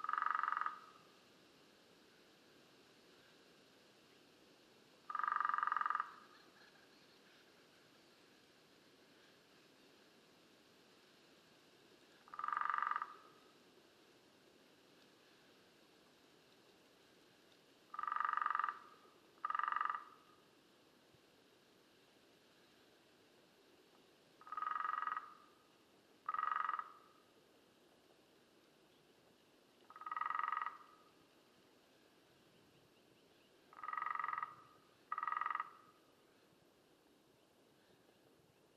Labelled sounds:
Arizona Woodpecker (Leuconotopicus arizonae)
- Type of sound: drumming